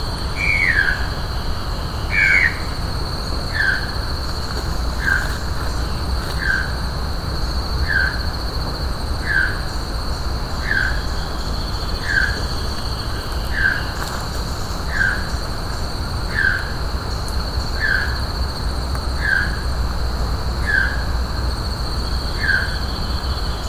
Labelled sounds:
Channel-billed Toucan (Ramphastos vitellinus)
- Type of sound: song
- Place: Bosques de Bavaria, Villavicencio, Meta, Colombia
- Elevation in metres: 650
- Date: 2018-05-09 11:00
- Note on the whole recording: Two birds. They were singing in the canopy I saw them inly when flu away